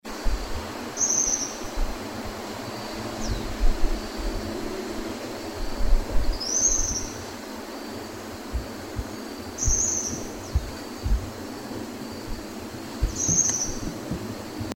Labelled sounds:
Tropical Kingbird (Tyrannus melancholicus)
- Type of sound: song
- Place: Interlagos, São Paulo, Brazil
- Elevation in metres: 800
- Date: 2011-01-23 10:00